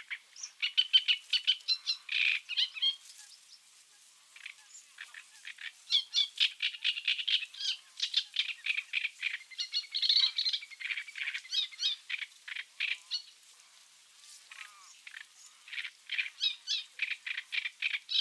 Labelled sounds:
Great Reed Warbler (Acrocephalus arundinaceus)
- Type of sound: song